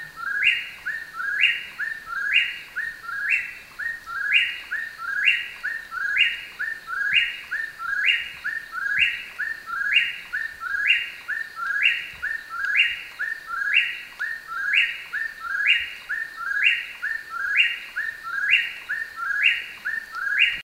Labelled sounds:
Eastern Whip-poor-will (Antrostomus vociferus)
- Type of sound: song